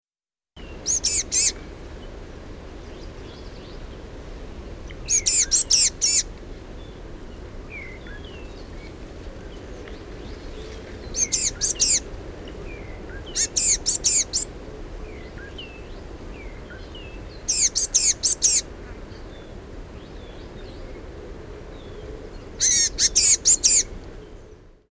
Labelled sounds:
Blue-grey Gnatcatcher (Polioptila caerulea)
- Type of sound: song
- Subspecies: cozumelae
- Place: Mexico Quintana Roo, Mexico
- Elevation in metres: 10
- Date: 2009-02-12 07:40